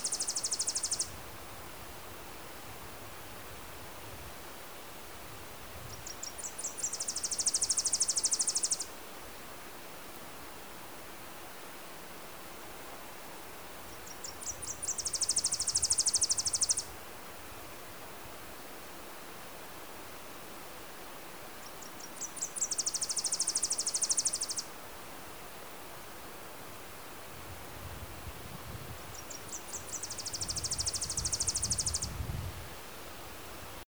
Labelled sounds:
Tennessee Warbler (Leiothlypis peregrina)
- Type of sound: song